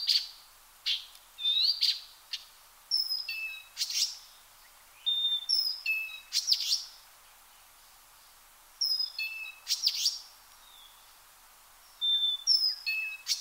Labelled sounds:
Blyth's Reed Warbler (Acrocephalus dumetorum)